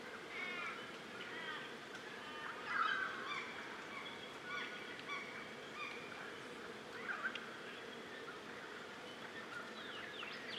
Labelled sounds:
Noisy Friarbird (Philemon corniculatus)